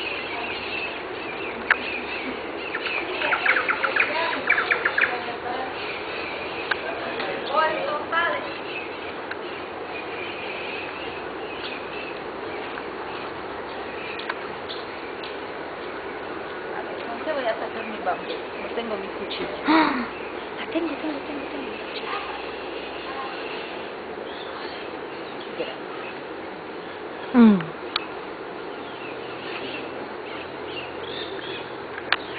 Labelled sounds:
Thrush-like Wren (Campylorhynchus turdinus)
- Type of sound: call